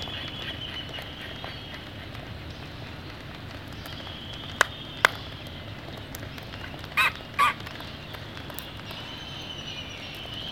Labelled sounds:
Laysan Albatross (Phoebastria immutabilis)